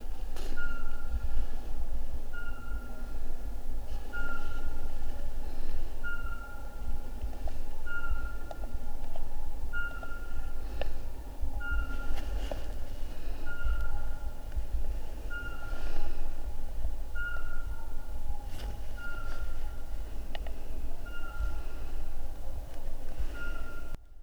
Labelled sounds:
Eurasian Pygmy Owl (Glaucidium passerinum)
- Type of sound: call
- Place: Gludsted Plantage, Denmark
- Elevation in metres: 80
- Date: 2023-03-11 18:45